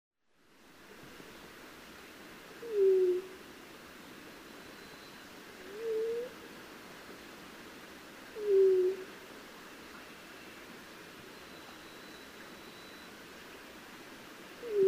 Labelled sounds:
Lined Quail-Dove (Zentrygon linearis)